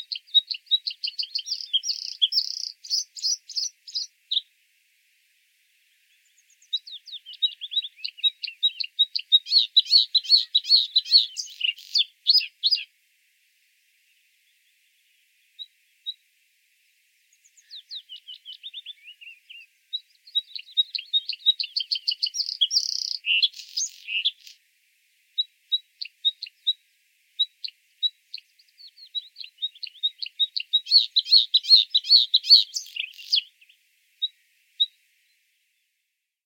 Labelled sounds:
Bluethroat (Luscinia svecica)
- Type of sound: song